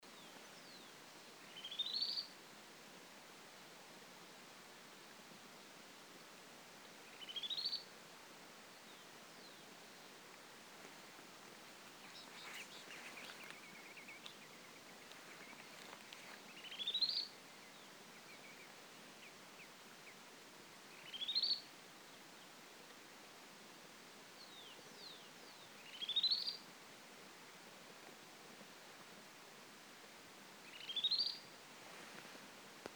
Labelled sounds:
Perija Thistletail (Asthenes perijana)
- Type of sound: song
- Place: Sabana Rubia, Perijá, mpio. Manaure, depto. Cesar, Colombia
- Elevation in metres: 3010
- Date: 2016-05-11 06:00